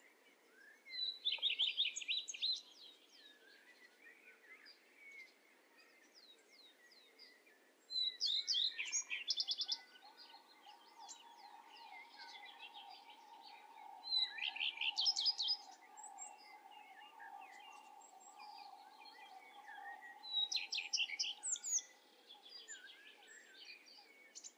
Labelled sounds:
Common Redstart (Phoenicurus phoenicurus)
- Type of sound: song